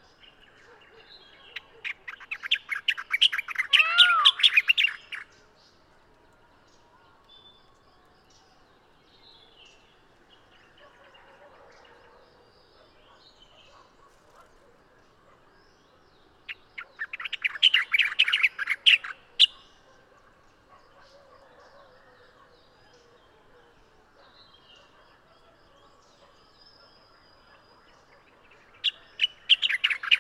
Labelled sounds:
White-browed Bulbul (Pycnonotus luteolus)
- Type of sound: song